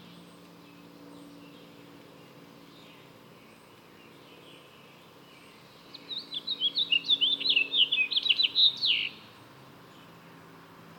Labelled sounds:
House Finch (Haemorhous mexicanus)
- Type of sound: song